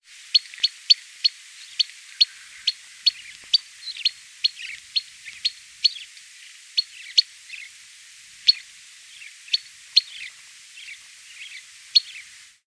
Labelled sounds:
Cordilleran Canastero (Asthenes modesta)